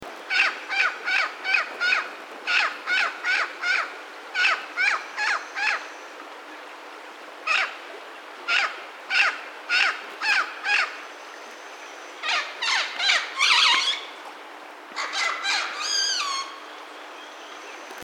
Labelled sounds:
Vinaceous-breasted Amazon (Amazona vinacea)
- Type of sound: call
- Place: Campos do Jordao State Park, Sao Paulo state, Brazil
- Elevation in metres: 1600
- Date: 2010-08-24 08:08
- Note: Great birds